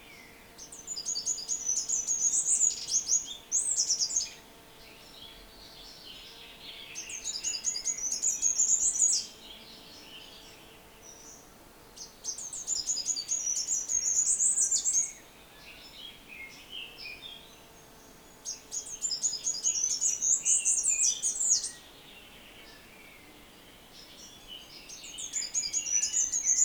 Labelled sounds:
Goldcrest (Regulus regulus)
- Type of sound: song